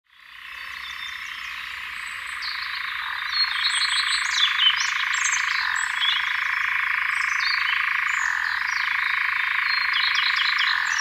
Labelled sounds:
European Nightjar (Caprimulgus europaeus)
- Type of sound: flight call, song
- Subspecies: europaeus
- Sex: male
- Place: Nowa Dęba, tarnobrzeski, Podkarpackie, Poland
- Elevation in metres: 180
- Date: 2022-06-06 06:00